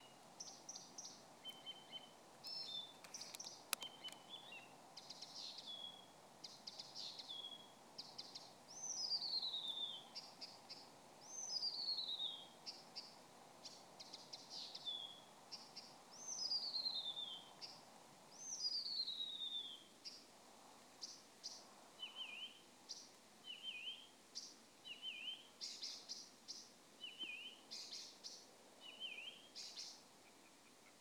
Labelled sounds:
Blyth's Reed Warbler (Acrocephalus dumetorum)
- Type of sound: song
- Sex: male
- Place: Midtre Sørum, Steinssletta, Hole, Viken, Norway
- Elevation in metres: 90
- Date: 2021-07-01 01:15